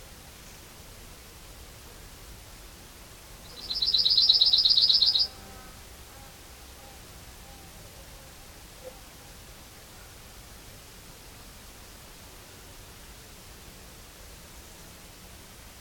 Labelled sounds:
Cirl Bunting (Emberiza cirlus)
- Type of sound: song